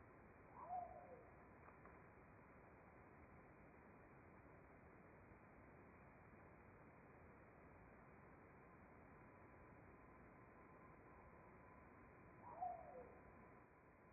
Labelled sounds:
Long-tailed Potoo (Nyctibius aethereus)
- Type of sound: song
- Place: Parque Nacional Iguazú., Argentina
- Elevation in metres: 240
- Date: 2023-11-19 21:40
- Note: Recorded the bird's spontaneous vocalizations in its habitual location, obscured by vegetation and unseen. Likely perched on a nearby snag. Conditions: clear night with a high, crescent moon at the time of recording